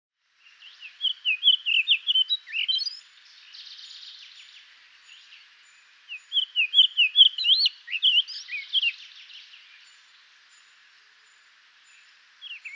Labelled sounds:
Chiguanco Thrush (Turdus chiguanco)
- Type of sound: song
- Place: Potreros de Yala, Jujuy, Argentina
- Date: 2013-10-19 08:00